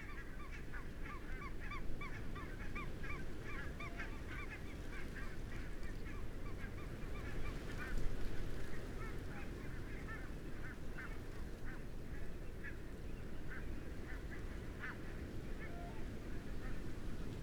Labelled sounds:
Barnacle Goose (Branta leucopsis)